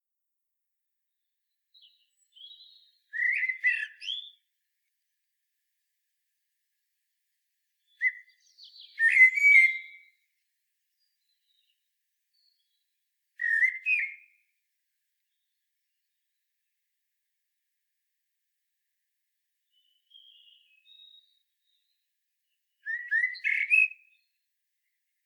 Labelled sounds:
Common Blackbird (Turdus merula)
- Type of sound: song
- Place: Essen-Werden, Ruhrgebiet, Nordrhein-Westfalen, Germany
- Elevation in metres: 90
- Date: 2016-04-09 05:42